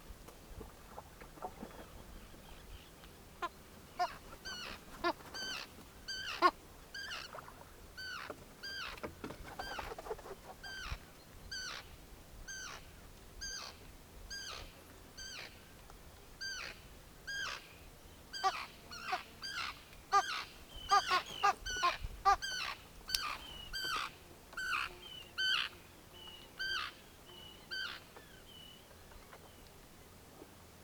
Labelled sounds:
Common Tern (Sterna hirundo)